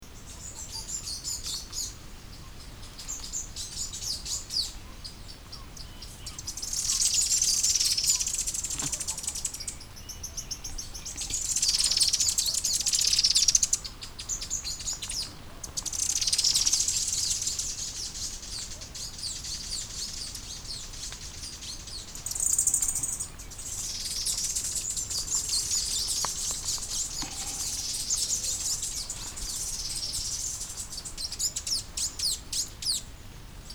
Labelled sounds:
Piura Hemispingus (Sphenopsis piurae)
- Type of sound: chatter
- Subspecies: piurae
- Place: Bosque Paja Blanca, Chotas, Cajamarca, Peru
- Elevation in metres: 3000
- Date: 2008-08-09 7:00
- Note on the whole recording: a group scurrying about in the dense shrubs and bamboos